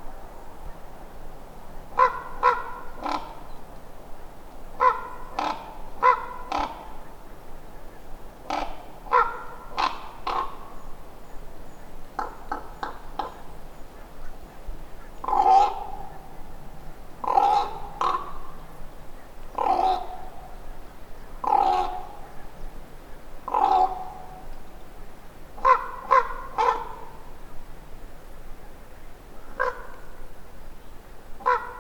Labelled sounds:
Northern Raven (Corvus corax)
- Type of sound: call